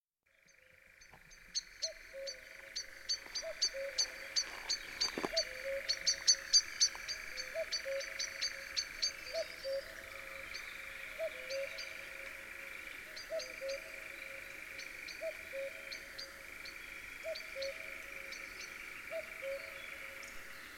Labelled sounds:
Common Cuckoo (Cuculus canorus)
- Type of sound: song
- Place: Mouliere forest, France
- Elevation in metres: 100
- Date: 2003-01-06 20:00